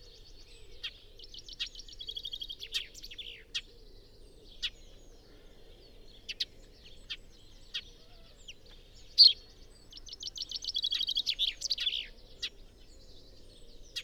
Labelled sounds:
Eurasian Tree Sparrow (Passer montanus)
- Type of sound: call, song
- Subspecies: montanus
- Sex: male
- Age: adult
- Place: Ryedale District (near Helperthorpe), North Yorkshire, England, United Kingdom
- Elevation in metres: 80
- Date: 2022-04-11 07:06
- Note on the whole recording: Tree sparrow song ..? call ... not edited ... background noise